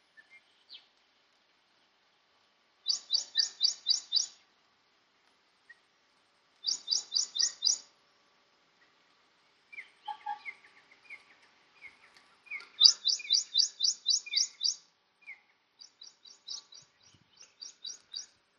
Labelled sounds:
Ashy Prinia (Prinia socialis)